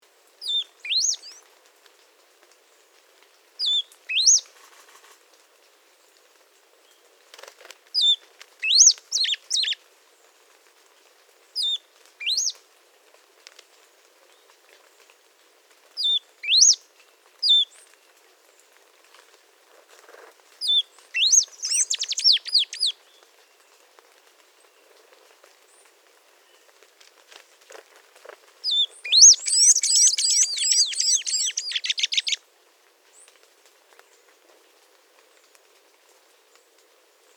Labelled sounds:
Black-spectacled Brushfinch (Atlapetes melanopsis)
- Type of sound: call, song
- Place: Chucho Acha, Peru
- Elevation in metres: 3150
- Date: 2009-11-26 08:00
- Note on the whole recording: song and pair excitement calls